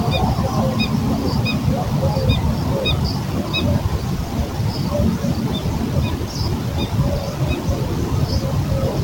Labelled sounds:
River Lapwing (Vanellus duvaucelii)
- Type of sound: call
- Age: adult
- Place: Chauma Farah, Mathura, Uttar Pradesh, India
- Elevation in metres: 170
- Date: 2021-10-22 07:00